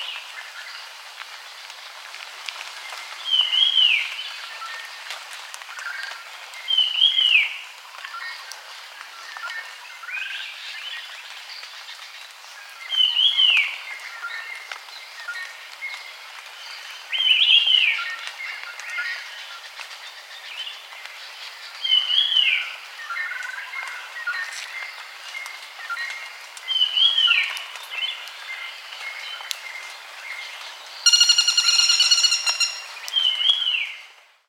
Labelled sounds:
Greater Flameback (Chrysocolaptes guttacristatus)
- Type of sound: song